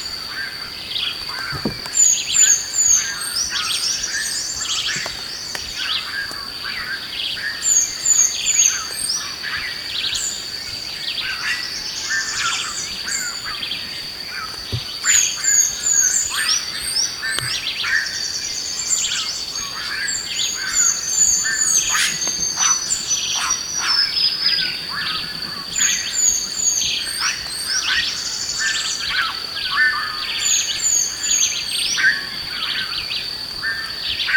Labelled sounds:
Chestnut-headed Tanager (Thlypopsis pyrrhocoma)
- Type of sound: song